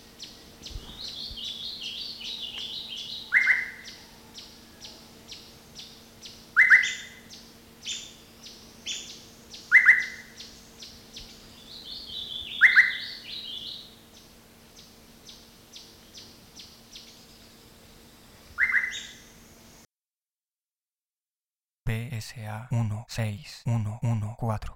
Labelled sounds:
Schwartz's Antthrush (Chamaeza turdina)
- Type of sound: call